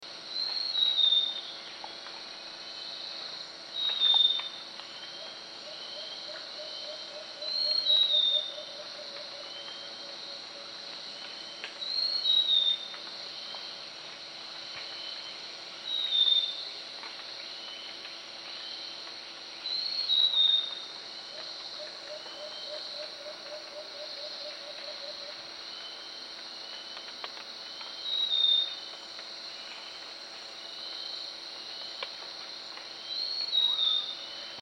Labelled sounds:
Little Slaty Flycatcher (Ficedula basilanica)
- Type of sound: song
- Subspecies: basilanica
- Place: Mindanao: Bislig; PICOP, Philippines
- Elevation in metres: 100
- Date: 2010-04-20
- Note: Probably same bird as XC268936